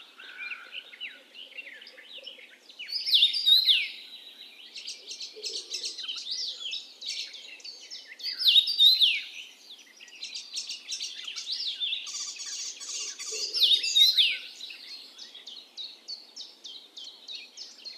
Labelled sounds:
Common Rosefinch (Carpodacus erythrinus)
- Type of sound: song